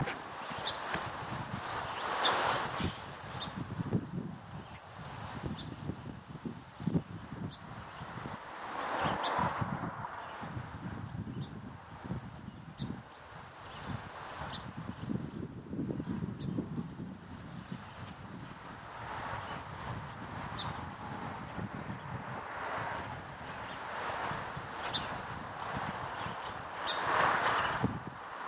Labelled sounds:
Brown-headed Cowbird (Molothrus ater)
- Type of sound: begging call
- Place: Peterborough, Peterborough County, Ontario, Canada
- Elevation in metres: 220
- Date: 2016-06-09 08:00
- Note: Juvenile cowbird at rivers edge in residential neighbourhood begging for food from Song Sparrow